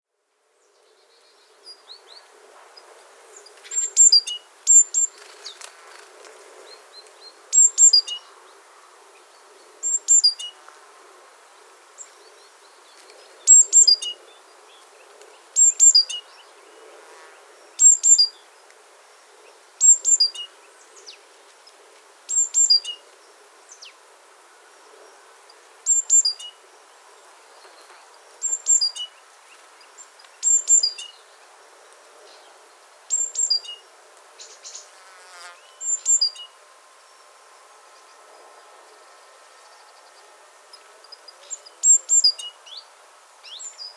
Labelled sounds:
Great Tit (Parus major)
- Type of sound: alarm call, call
- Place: Naturpark Stromberg-Heuchelberg, Baden-Württemberg, Germany
- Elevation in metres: 220
- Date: 2014-09-20
- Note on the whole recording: Short burst of alarm at 1:11, caused by sudden appearance of a Grey Heron in low flight. Edge of willow thicket. Late morning